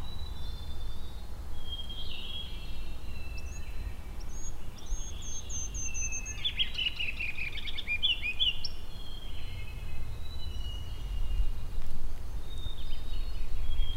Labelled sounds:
Ruby-crowned Kinglet (Corthylio calendula)